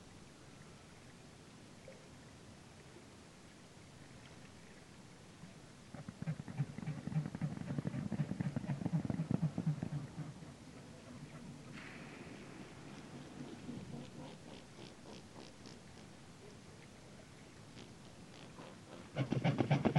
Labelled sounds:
Mute Swan (Cygnus olor)
- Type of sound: landing sounds, wingbeats
- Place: Derrynafinnia, County Cork, Ireland
- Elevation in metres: 0
- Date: 2022-03-31 07:30